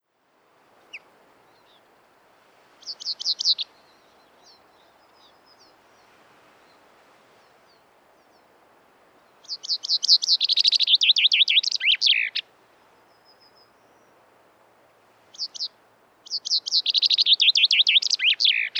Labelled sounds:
Common Chaffinch (Fringilla coelebs)
- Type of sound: song
- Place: Kalana, Hiiumaa vald, Hiiu maakond, Estonia
- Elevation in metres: 0
- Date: 2020-05-07 07:00
- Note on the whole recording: A migrant stopping on a headland, singing